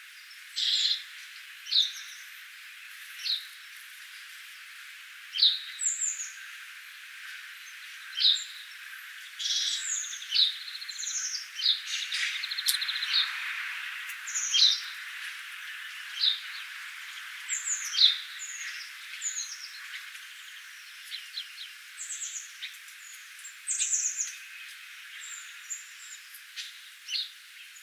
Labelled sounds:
House Sparrow (Passer domesticus)
- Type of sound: call